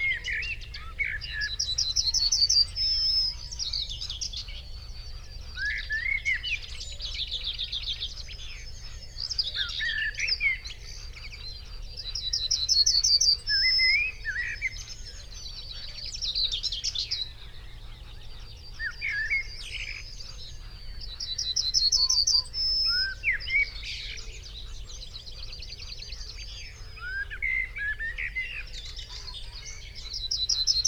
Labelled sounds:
Yellowhammer (Emberiza citrinella)
- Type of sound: song